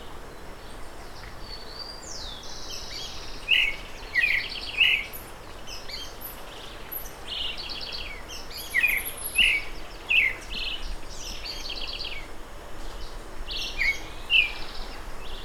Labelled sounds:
Creamy-bellied Thrush (Turdus amaurochalinus)
- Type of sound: song